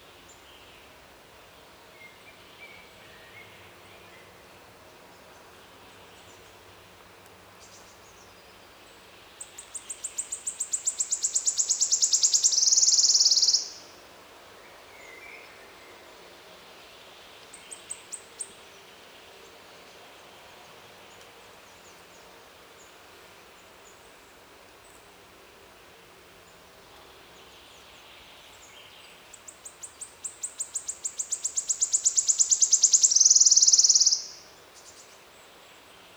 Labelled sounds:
Wood Warbler (Phylloscopus sibilatrix)
- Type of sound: song